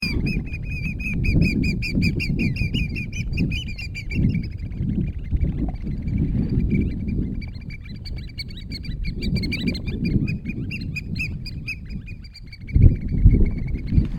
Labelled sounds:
Pied Oystercatcher (Haematopus longirostris)
- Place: Werribee Treatment Plant, Victoria, Australia
- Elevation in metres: 0
- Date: 2020-12-26 13:00
- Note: A pair of birds calling from a small sandbar in a saltmarsh. Call has been edited using Audacity to reduce wind noise